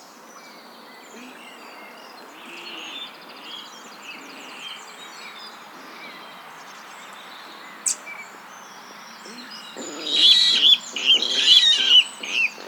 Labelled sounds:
Water Rail (Rallus aquaticus)
- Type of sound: call